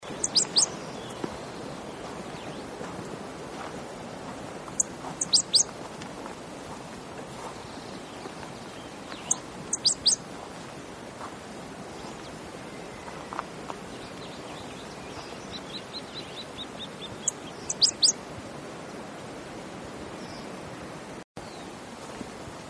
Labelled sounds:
Pampa Finch (Embernagra platensis)
- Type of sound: call
- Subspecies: catamarcana
- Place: Catamarca: Río Huallumi, Argentina
- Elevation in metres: 1540
- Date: 2022-11-28 06:40
- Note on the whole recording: Tussockgrass slope with scattered bushes along river